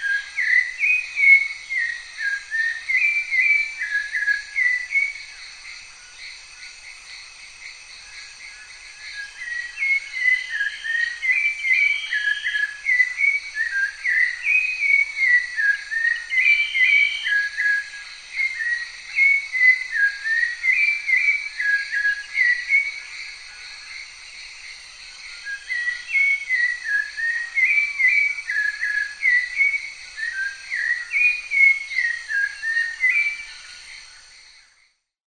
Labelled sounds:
Cocoa Thrush (Turdus fumigatus)
- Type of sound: song